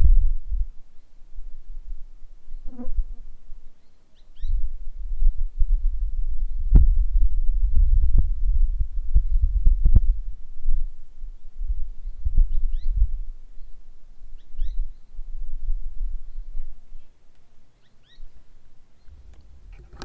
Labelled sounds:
Azara's Spinetail (Synallaxis azarae)